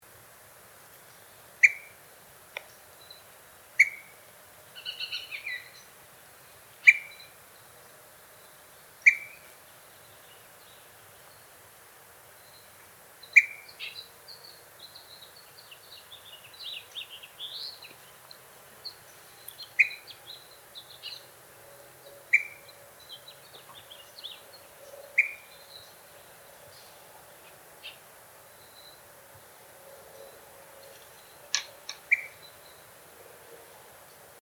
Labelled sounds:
Ash-throated Flycatcher (Myiarchus cinerascens)
- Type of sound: call
- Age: adult
- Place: Palo Verde Ecological Reserve, Riverside County, California, United States
- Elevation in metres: 90
- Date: 2021-04-28 08:00
- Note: About 5m away in planted cottonwood area near river